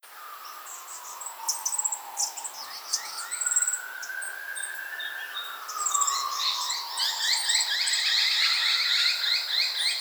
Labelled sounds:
Variegated Fairywren (Malurus lamberti)
- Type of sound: call, song
- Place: Buckland bushwalk, Springwood, New South Wales, Australia
- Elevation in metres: 340
- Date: 2023-11-17 18:41
- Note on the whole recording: Would like ID of background species at 0:56. Family group of Variegated Fairywrens hopping around in the middle storey. One bright male and four dully-plumaged individuals. Habitat: forested gully with walking track between ridges occupied by residential development, in the lower Blue Mountains. Area appeared to have been impacted by fire several years ago. Since the target bird sounds are very high-pitched, and mostly fairly quiet, I did the following to ensure that the target bird was the loudest sound when I normalised: Fairly heavy high pass filter up to 800Hz in some places; normalised the loudest section of Noisy Miner calls near the beginning to -12dB. Then I normalised the whole track to -3dB